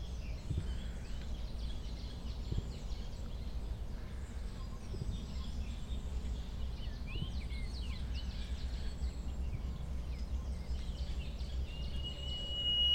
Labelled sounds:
Brown-flanked Bush Warbler (Horornis fortipes)
- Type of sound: song